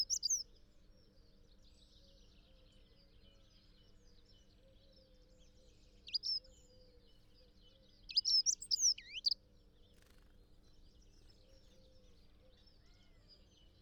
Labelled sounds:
Dunnock (Prunella modularis)
- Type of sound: song
- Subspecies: occidentalis
- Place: Ryedale District (near Helperthorpe), North Yorkshire, England, United Kingdom
- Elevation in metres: 80
- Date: 2018-03-09 05:37